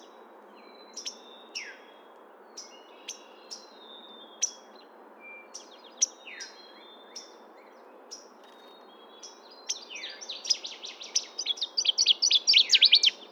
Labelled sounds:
Northern Waterthrush (Parkesia noveboracensis)